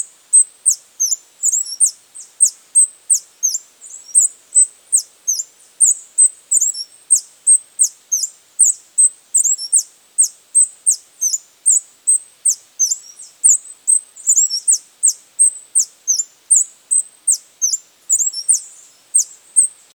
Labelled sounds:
Stripe-throated Hermit (Phaethornis striigularis)
- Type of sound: song